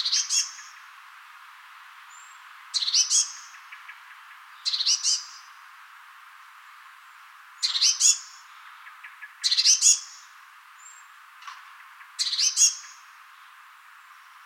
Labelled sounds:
Eurasian Blue Tit (Cyanistes caeruleus)
- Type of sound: call